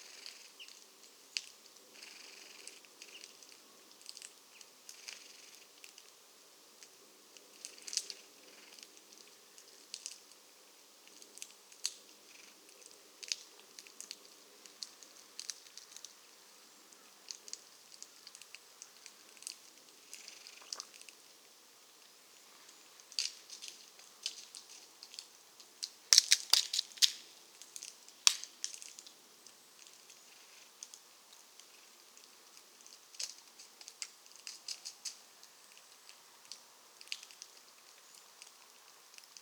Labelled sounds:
Red Crossbill (Loxia curvirostra)